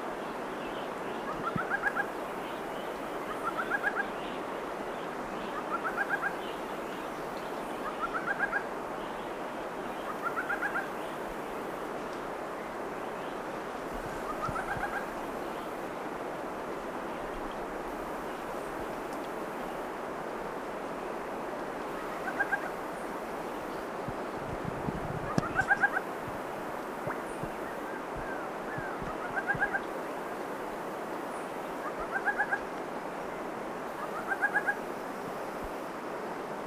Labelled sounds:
Utcubamba Tapaculo (Scytalopus intermedius)
- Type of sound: call?